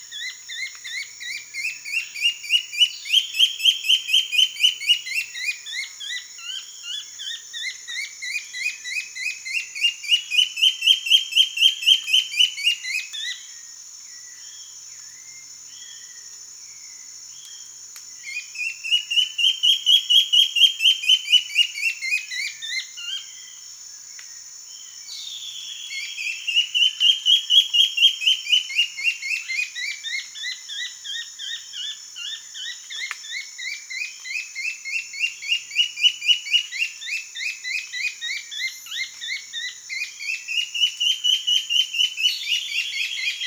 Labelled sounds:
Lesser Woodcreeper (Xiphorhynchus fuscus)
- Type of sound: song